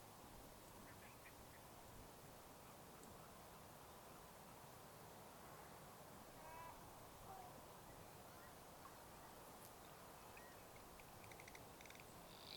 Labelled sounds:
Savi's Warbler (Locustella luscinioides)
- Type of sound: song